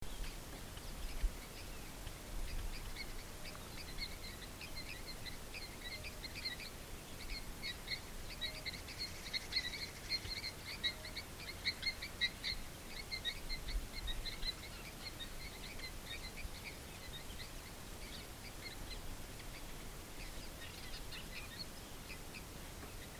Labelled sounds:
Quailfinch (Ortygospiza atricollis)
- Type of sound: flight call
- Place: Camdeboo Local Municipality, Western District, Eastern Cape, South Africa
- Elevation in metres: 650
- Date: 2020-09-20 09:30